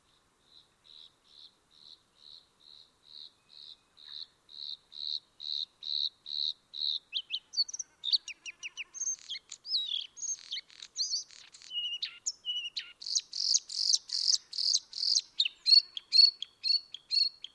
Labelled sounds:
Bluethroat (Luscinia svecica)
- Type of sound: song
- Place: Hemavan, Västerbottens län, Sweden
- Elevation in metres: 850
- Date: 2016-06-05 06:00